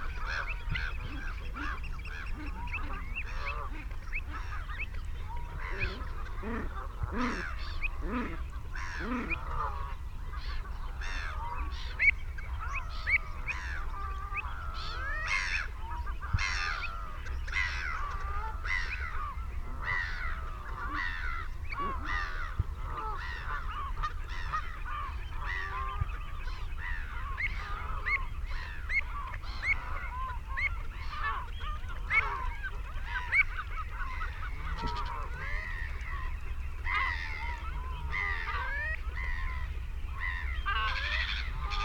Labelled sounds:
Pied Avocet (Recurvirostra avosetta)
- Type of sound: call